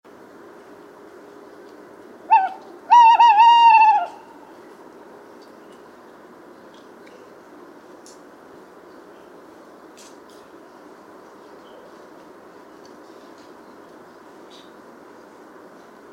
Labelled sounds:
Tawny Owl (Strix aluco)
- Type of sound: song
- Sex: male
- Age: adult
- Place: Geel, Antwerpen, Vlaanderen, Belgium
- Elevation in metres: 20
- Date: 2020-11-07 23:30